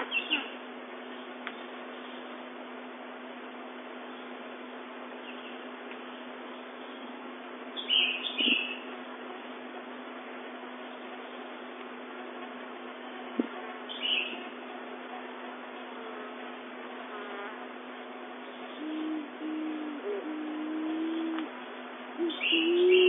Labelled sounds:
Pink Pigeon (Nesoenas mayeri)
- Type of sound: song